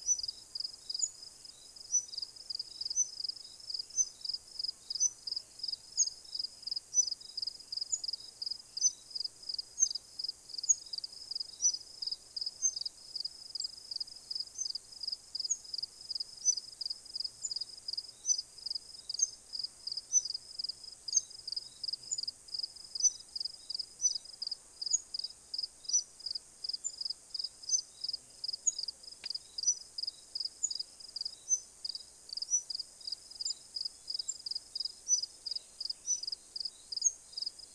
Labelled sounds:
Blue-throated Mountaingem (Lampornis clemenciae)
- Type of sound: song